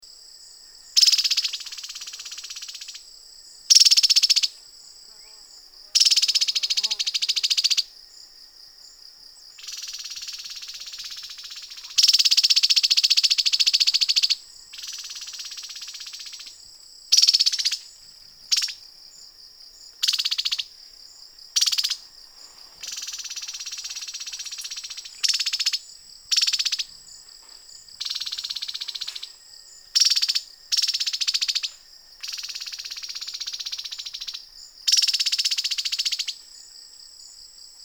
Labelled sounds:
Grey-bellied Antbird (Ammonastes pelzelni)
- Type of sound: call
- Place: Mitu, Vaupes, Colombia
- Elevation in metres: 190
- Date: 2011-06-09 07:30